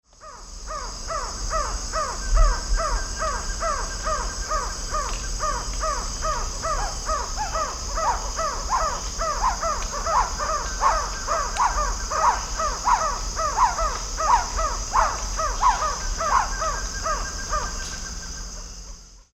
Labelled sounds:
Slaty-tailed Trogon (Trogon massena)
- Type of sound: song
- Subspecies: australis
- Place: Esmeraldas: La Pampa near Cayapas-Mataje Ecological Reserve, Ecuador
- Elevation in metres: 5
- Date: 1999-12-16